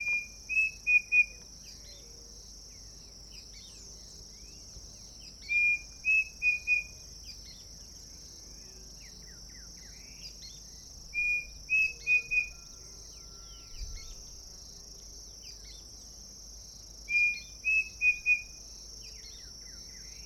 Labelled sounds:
Pavonine Cuckoo (Dromococcyx pavoninus)
- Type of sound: song
- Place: Capital, Misiones Province, Argentina
- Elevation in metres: 90
- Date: 2014-11-02 08:00
- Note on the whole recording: El individuo se manifestó espontáneamente desde el estrato bajo, en un borde de selva marginal secundaria del río Paraná con capueras y vegetación cerrada. Posado en un gajo visible y bastante confiado, marcaba acústicamente su territorio. El canto de este registro presenta cierta variación con respecto al habitual